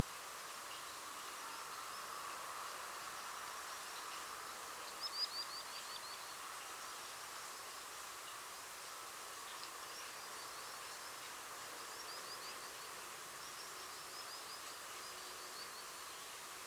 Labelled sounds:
Common Sandpiper (Actitis hypoleucos)
- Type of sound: flight call
- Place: Maarn, Utrechtse Heuvelrug, Utrecht, Netherlands
- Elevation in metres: 10
- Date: 2018-07-04 03:00